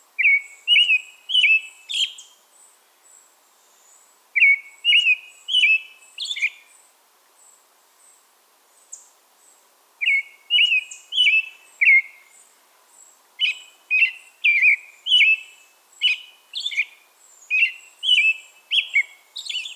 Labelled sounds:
American Robin (Turdus migratorius)